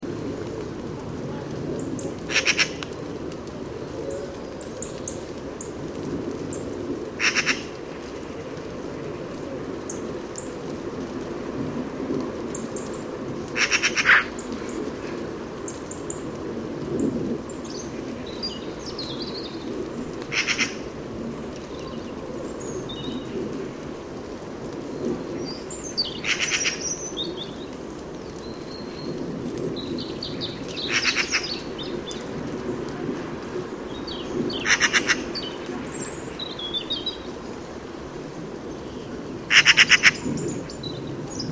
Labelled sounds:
Eurasian Magpie (Pica pica)
- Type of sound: call
- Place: Meyzieu, Rhône, Auvergne-Rhône-Alpes, France
- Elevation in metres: 190
- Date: 2018-02-14 10:00